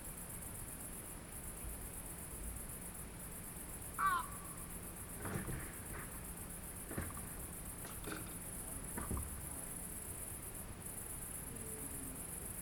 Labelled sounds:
Eurasian Bittern (Botaurus stellaris)